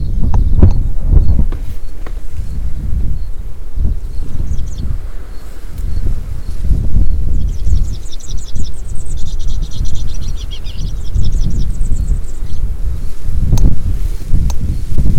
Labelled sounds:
Greater Yellow Finch (Sicalis auriventris)
- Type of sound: song